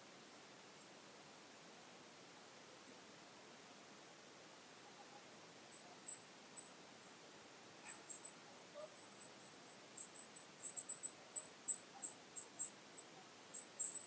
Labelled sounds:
Goldcrest (Regulus regulus)
- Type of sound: call